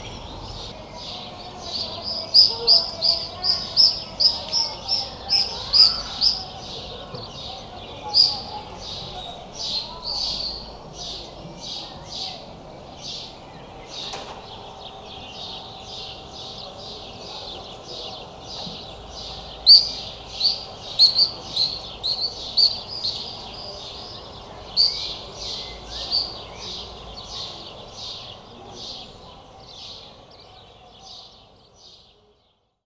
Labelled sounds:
Common Swift (Apus apus)
- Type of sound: flight call